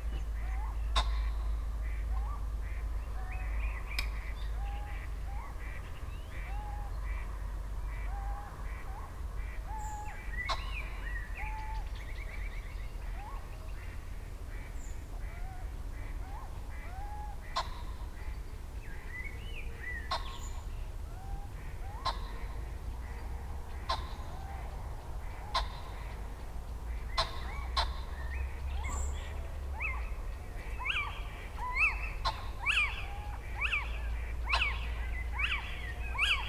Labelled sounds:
Little Owl (Athene noctua)
- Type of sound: call